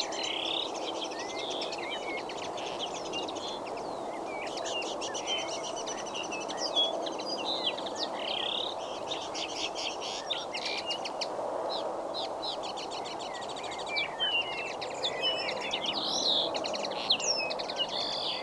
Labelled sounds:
Common Linnet (Linaria cannabina)
- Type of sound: song